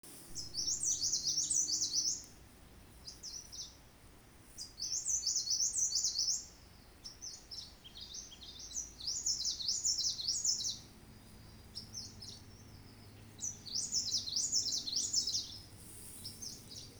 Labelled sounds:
Claudia's Leaf Warbler (Phylloscopus claudiae)
- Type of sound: song
- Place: Hubei, China
- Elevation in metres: 1300
- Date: 2023-05-12 07:38